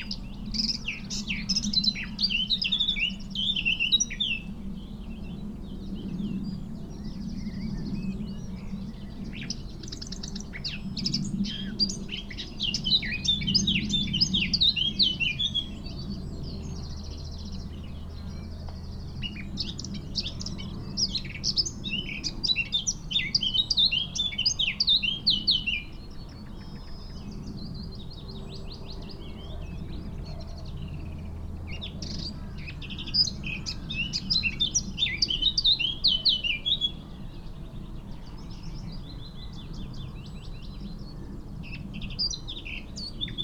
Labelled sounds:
Eurasian Blackcap (Sylvia atricapilla)
- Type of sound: song